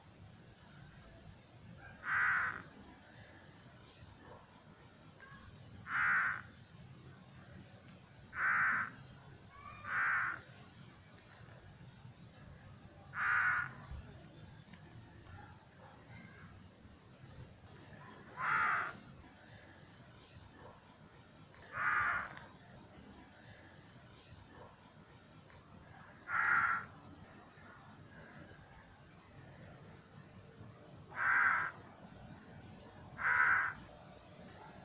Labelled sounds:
Barred Antshrike (Thamnophilus doliatus)
- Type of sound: call
- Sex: male
- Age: adult
- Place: El Valle de Antón, Coclé Province, Panama
- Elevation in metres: 600
- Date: 2021-01-18 16:44